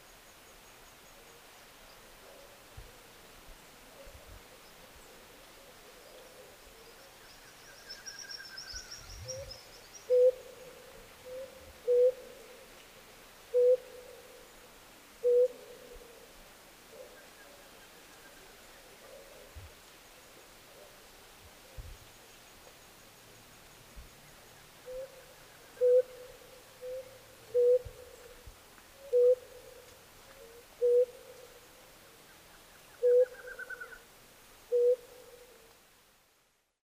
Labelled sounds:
Blue Ground Dove (Claravis pretiosa)
- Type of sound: song